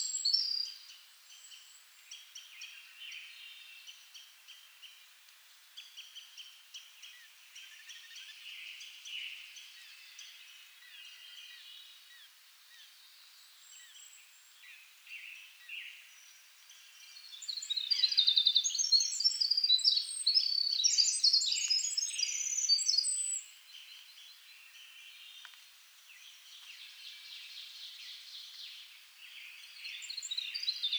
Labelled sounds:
Winter Wren (Troglodytes hiemalis)